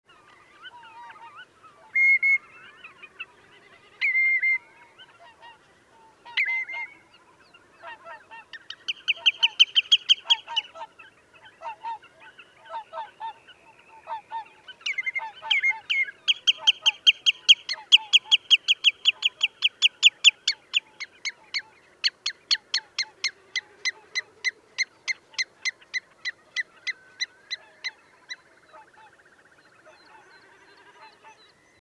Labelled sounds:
Common Redshank (Tringa totanus)
- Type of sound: call
- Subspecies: robusta
- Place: Selfoss, Iceland
- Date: 2011-06-03 05:36